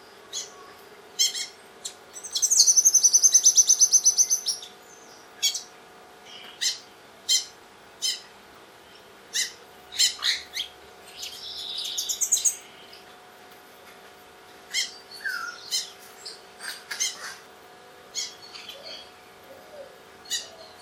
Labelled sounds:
Guira Tanager (Hemithraupis guira)
- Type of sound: song
- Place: Reserva do Setor Sítio de Recreio Caraíbas-Goiânia, Goiás, Brazil
- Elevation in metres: 750
- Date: 2020-03-25 8:55